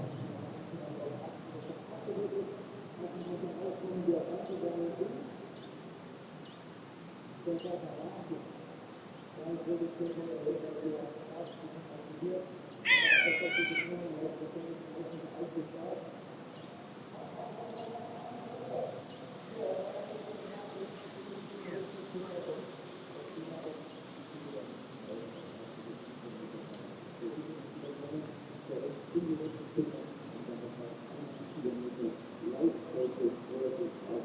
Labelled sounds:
Common Buzzard (Buteo buteo)
- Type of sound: begging call